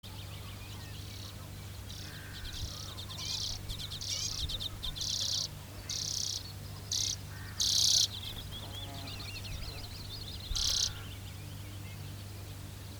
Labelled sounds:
Common Redpoll (Acanthis flammea)
- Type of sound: call, song
- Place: Zapolyarnyy rayon, Nenetskiy, Russian Federation
- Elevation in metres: 0
- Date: 2017-06-23 05:00